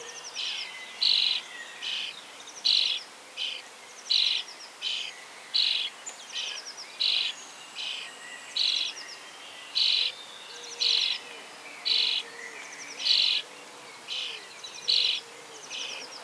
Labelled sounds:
Common Starling (Sturnus vulgaris)
- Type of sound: begging call
- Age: nestling
- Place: Paslières, Puy-de-Dôme, Auvergne-Rhône-Alpes, France
- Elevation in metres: 400
- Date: 2021-04-30 15:00
- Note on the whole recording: Nestlings calling from the nest hole. Equipment: Sennheiser ME67/K6 + Olympus LS-12 Distance: <2m Edits: -6dB HPF at 1200Hz